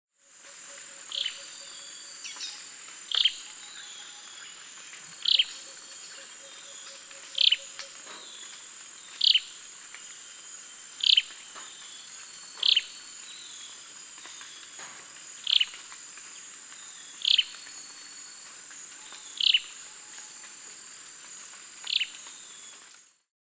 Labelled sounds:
Dark-necked Tailorbird (Orthotomus atrogularis)
- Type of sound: song
- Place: Klias Forest Reserve, Sabah, Borneo, Malaysia
- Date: 2017-02-01 06:30